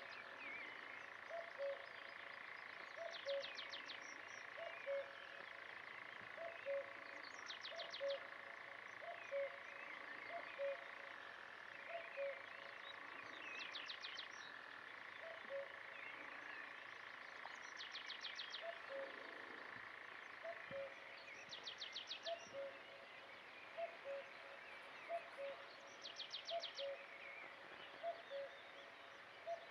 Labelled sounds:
Common Cuckoo (Cuculus canorus)
- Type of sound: song